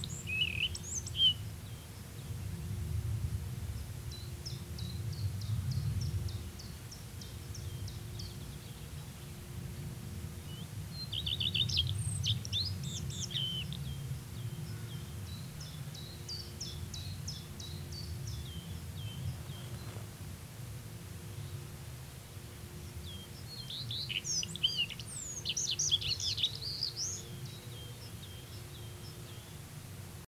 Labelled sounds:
Common Redstart (Phoenicurus phoenicurus)
- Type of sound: song